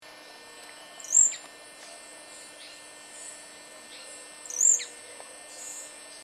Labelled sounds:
White-ruffed Manakin (Corapipo altera)
- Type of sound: call
- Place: Cerro Gaital, Anton, Cocle, Panama
- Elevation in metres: 800
- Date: 2007-06-17 10:00